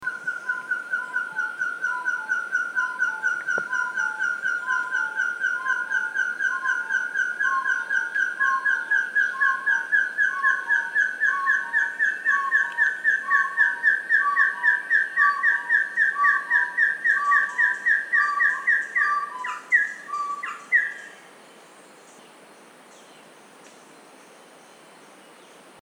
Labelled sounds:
Chestnut-bellied Partridge (Arborophila javanica)
- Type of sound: song
- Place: Gunung Halimun National Park, Java, Indonesia
- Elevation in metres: 1000
- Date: 2012-11-04 07:00
- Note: Regrettable the first couple of notes missing. This is clearly a duet, with two birds calling almost simultaneously